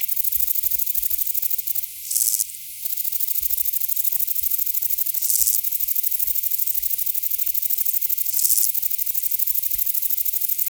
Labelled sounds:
Oblong Meadow Bush-cricket (Vichetia oblongicollis)
- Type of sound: calling song
- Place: Serrai, Vrontou mountains N Serre, Greece
- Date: 1979-08-16 11:00